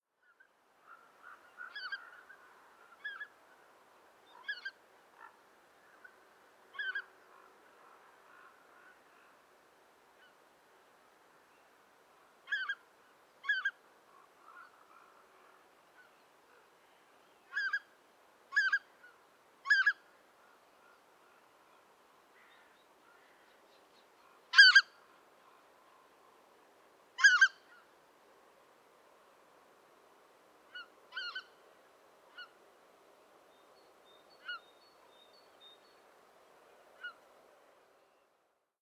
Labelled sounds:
Greater White-fronted Goose (Anser albifrons)
- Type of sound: flight call
- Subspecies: albifrons
- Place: Reola, Kambja Parish, Tartu maakond, Estonia
- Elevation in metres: 30
- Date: 2021-04-27 08:00